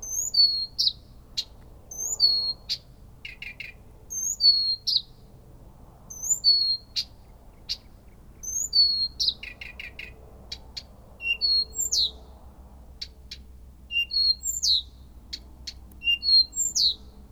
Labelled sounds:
Blyth's Reed Warbler (Acrocephalus dumetorum)